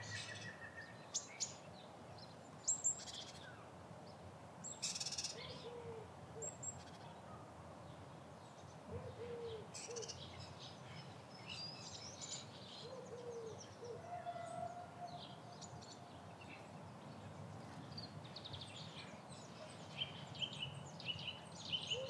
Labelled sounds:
Common Starling (Sturnus vulgaris)